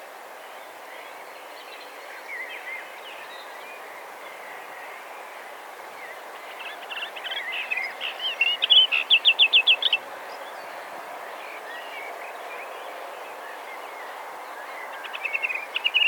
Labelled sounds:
Booted Warbler (Iduna caligata)
- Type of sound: song